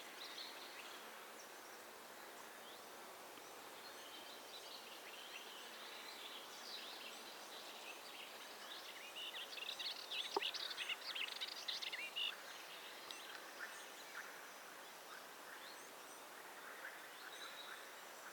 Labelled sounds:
Melodious Warbler (Hippolais polyglotta)
- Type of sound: song